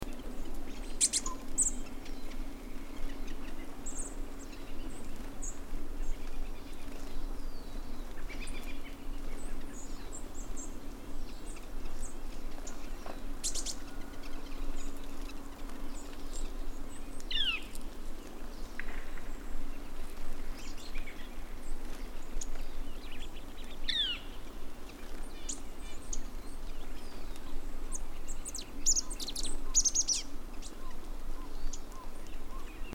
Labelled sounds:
Chestnut-backed Chickadee (Poecile rufescens)
- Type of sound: call
- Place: Pedder Bay, Metchosin, Vancouver Island, BC, Canada
- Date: 2012-10-10 07:43